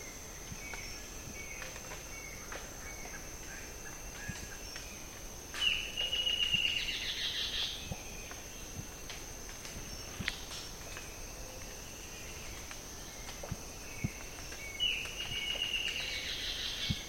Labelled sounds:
Spix's Warbling Antbird (Hypocnemis striata)
- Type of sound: song